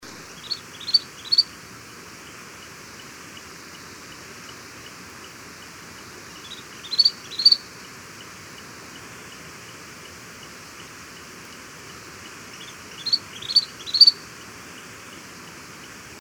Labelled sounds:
Mouse-colored Thistletail (Asthenes griseomurina)
- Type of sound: song
- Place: Morona-Santiago: Páramo de Matanga, Ecuador
- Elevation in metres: 3310
- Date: 1992-11-14 16:32